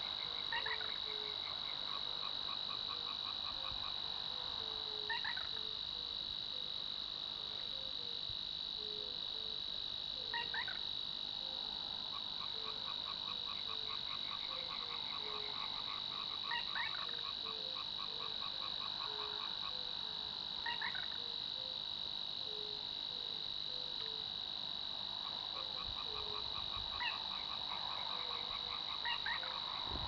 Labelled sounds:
Little Crake (Zapornia parva)
- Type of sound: call